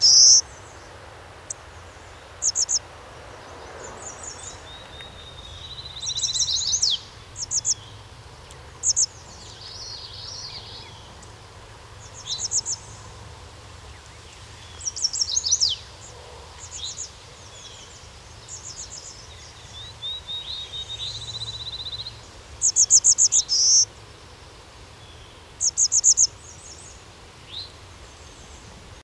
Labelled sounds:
Golden-winged Warbler (Vermivora chrysoptera)